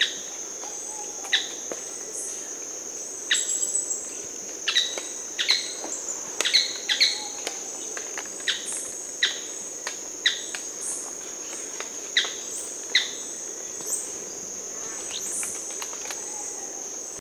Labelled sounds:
White-bellied Tody-Tyrant (Hemitriccus griseipectus)
- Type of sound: call